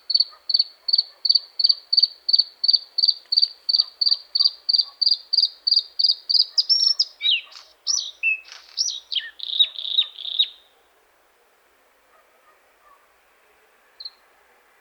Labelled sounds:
Bluethroat (Luscinia svecica)
- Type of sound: song